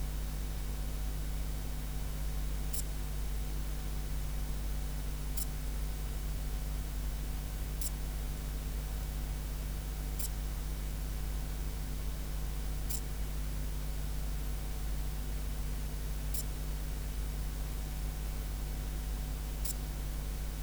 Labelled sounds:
Maquis Bush-cricket (Rhacocleis silvestrii)
- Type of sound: calling song